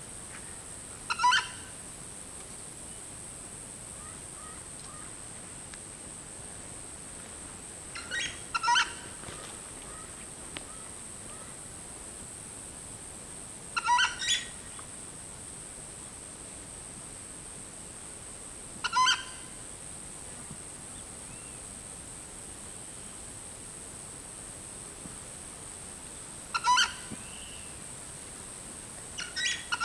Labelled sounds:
Northern Screamer (Chauna chavaria)
- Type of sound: call